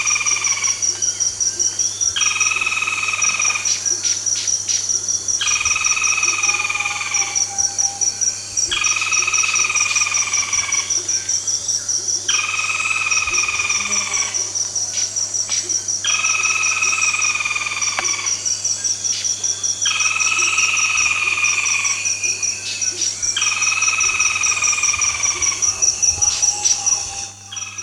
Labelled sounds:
Olive-backed Foliage-gleaner (Automolus infuscatus)
- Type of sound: call